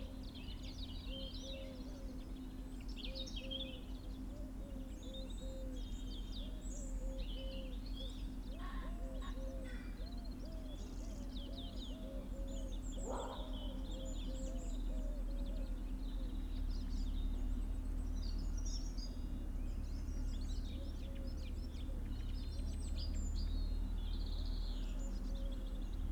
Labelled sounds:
Common Blackbird (Turdus merula)